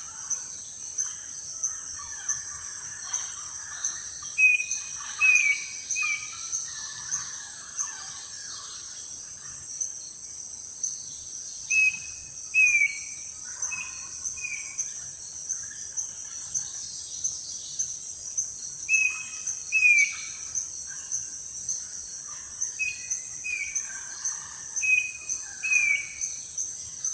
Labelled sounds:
Chestnut-backed Antbird (Poliocrania exsul)
- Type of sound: song